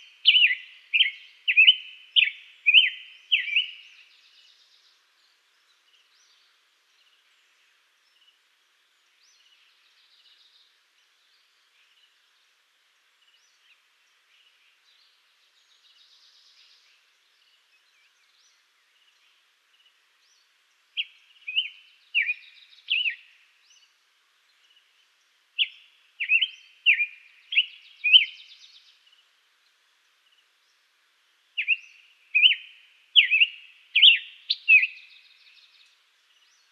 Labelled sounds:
Hepatic Tanager (Piranga hepatica)